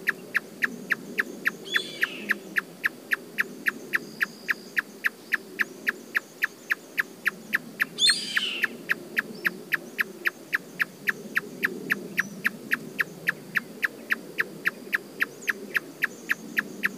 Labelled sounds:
Marsh Tapaculo (Scytalopus iraiensis)
- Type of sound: song